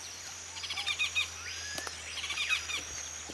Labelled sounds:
Yellow-tufted Woodpecker (Melanerpes cruentatus)
- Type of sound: song
- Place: Sítio Araras, Cláudia, Mato Grosso, Brazil
- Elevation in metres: 340
- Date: 2023-02-20 10:24